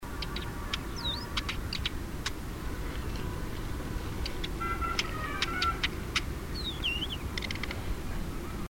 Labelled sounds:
Variable Wheatear (Oenanthe picata)
- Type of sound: song
- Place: Churu, Rajasthan, India
- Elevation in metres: 300
- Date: 2012-11-11 12:00